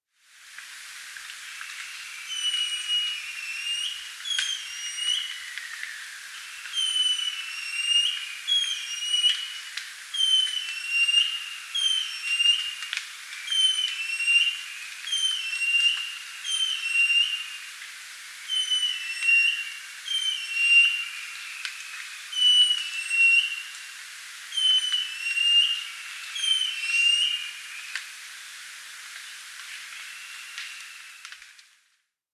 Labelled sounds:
Cinereous Mourner (Laniocera hypopyrra)
- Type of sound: song
- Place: Amazon Manu Lodge, Madre de Dios, Peru
- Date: 2009-07-26 07:00
- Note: ID certainty 100%. (Archiv. tape 544 side A track 151 seq. A)